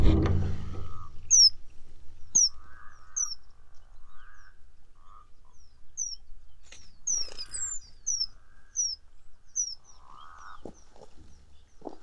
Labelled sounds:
White-crowned Penduline Tit (Remiz coronatus)
- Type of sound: call
- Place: Lamaiin Hiid, Saixan-Ovoo, Dundgovi, Mongolia
- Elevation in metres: 1300
- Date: 2023-05-26 18:03